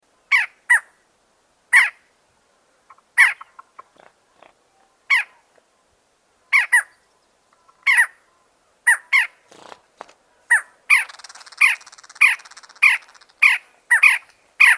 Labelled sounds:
Black-throated Barbet (Tricholaema melanocephala)
- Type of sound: call
- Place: Filtu area, Oromia, Ethiopia
- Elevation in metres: 1400
- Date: 2015-12-18